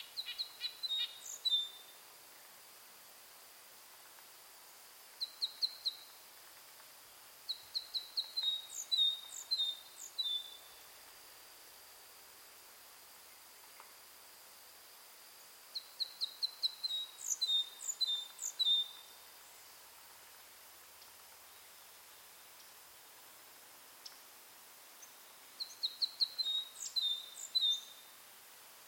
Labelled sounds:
Red Crossbill (Loxia curvirostra)